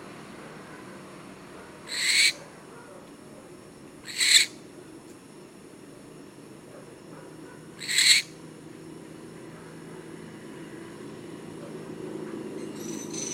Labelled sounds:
American Barn Owl (Tyto furcata)